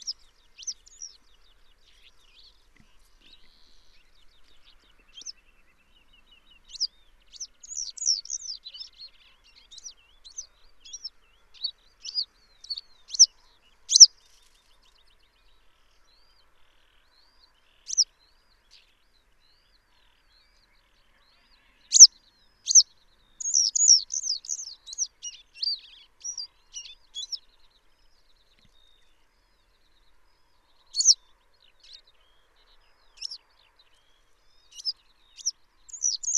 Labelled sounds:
Western Yellow Wagtail (Motacilla flava)